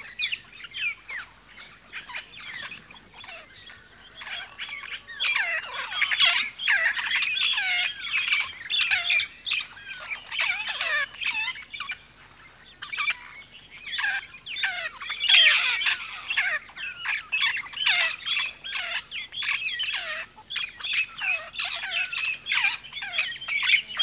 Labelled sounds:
Red-lored Amazon (Amazona autumnalis)
- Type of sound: call